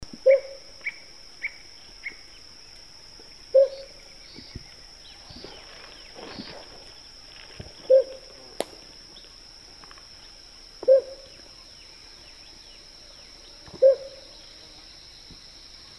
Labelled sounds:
Russet-crowned Motmot (Momotus mexicanus)
- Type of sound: call
- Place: Atoyac de Álvarez, Guerrero, Mexico
- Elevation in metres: 150
- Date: 2020-07-05 19:00